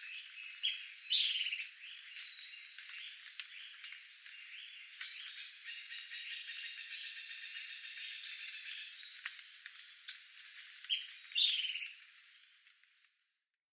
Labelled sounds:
Slaty-capped Flycatcher (Leptopogon superciliaris)
- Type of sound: call